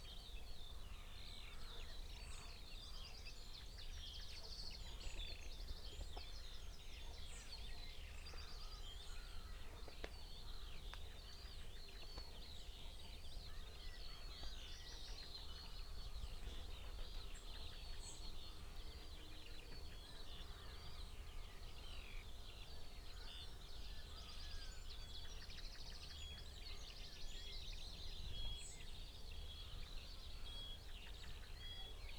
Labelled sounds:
Willow Warbler (Phylloscopus trochilus)